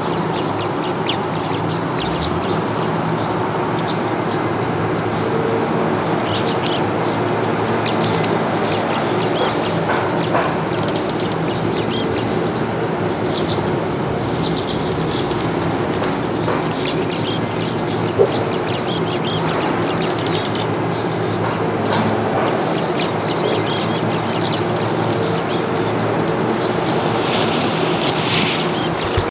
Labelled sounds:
Grey-crowned Rosy Finch (Leucosticte tephrocotis)